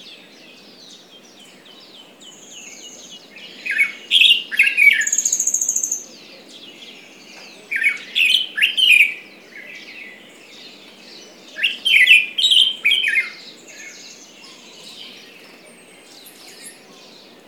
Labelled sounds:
Red-whiskered Bulbul (Pycnonotus jocosus)
- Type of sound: song